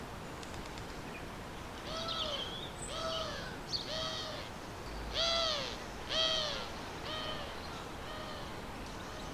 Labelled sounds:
Eurasian Collared Dove (Streptopelia decaocto)
- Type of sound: call, flight call
- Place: Great Britain (near Wallington), Greater London, England, United Kingdom
- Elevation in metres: 80
- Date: 2020-07-30 06:30
- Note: Slightly modified with High Pass Filter and amplified. Recorded using Tascam DR-05x recorder and a Depusheng Shotgun Microphone from my suburban, South London garden